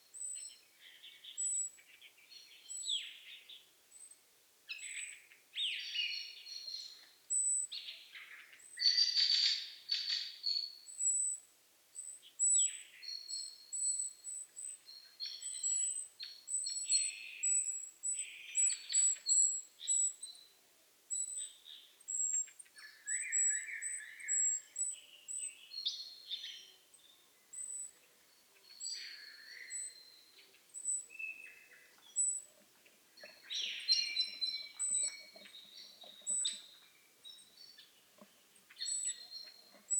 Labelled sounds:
Goldcrest (Regulus regulus)
- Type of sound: call